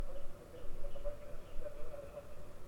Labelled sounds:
Water Rail (Rallus aquaticus)
- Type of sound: nocturnal flight call
- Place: Ferrol (cerca de Narón), A Coruña, Galicia, Spain
- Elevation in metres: 10
- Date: 2021-06-25 02:00